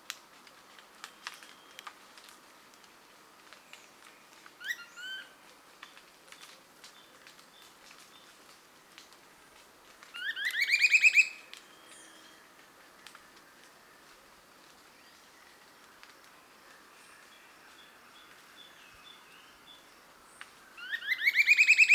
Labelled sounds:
Grey-hooded Attila (Attila rufus)